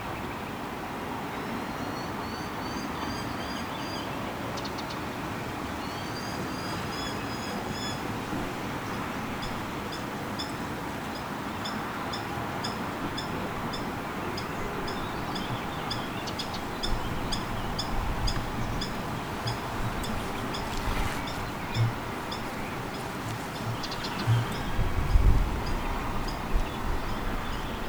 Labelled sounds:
Eurasian Hobby (Falco subbuteo)